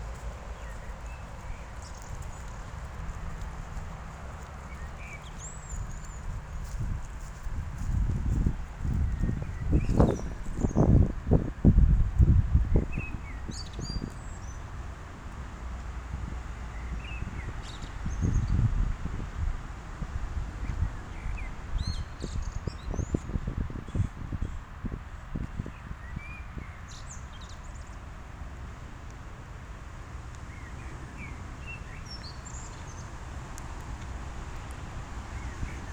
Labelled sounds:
Common Blackbird (Turdus merula)
- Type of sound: song